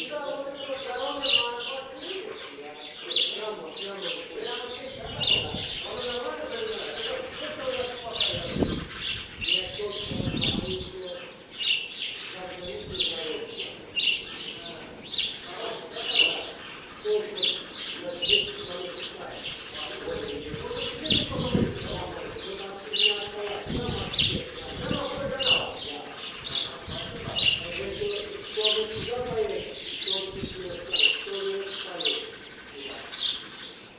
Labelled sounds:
House Sparrow (Passer domesticus)
- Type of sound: call